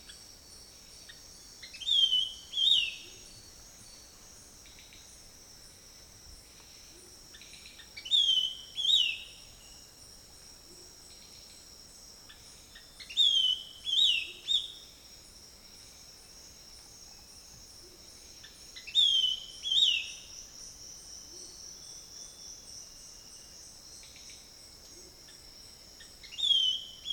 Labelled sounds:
Ringed Antpipit (Corythopis torquatus)